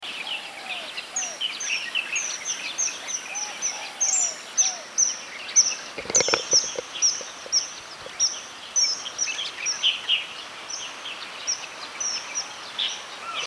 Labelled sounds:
Common Kingfisher (Alcedo atthis)
- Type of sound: call
- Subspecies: bengalensis
- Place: Shanhua Township, Taiwan
- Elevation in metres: 0
- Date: 2008-02-21